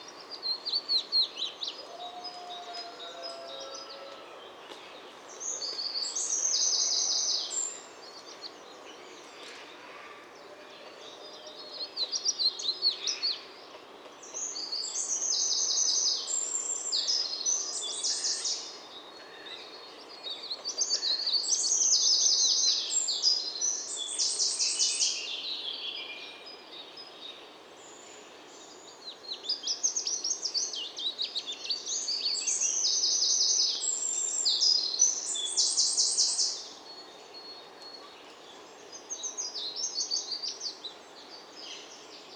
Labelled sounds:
Willow Warbler (Phylloscopus trochilus)
- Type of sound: hesitating song, song
- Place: Ville-d'Avray, Hauts-de-Seine, Île-de-France, France
- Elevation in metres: 130
- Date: 2020-04-05 07:00